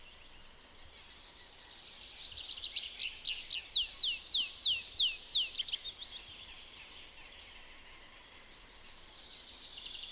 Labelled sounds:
Tree Pipit (Anthus trivialis)
- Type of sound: song
- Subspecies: trivialis
- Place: Punkaharju, Savonlinna, Southern Savonia, Finland
- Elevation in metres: 90
- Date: 2014-06-29 10:30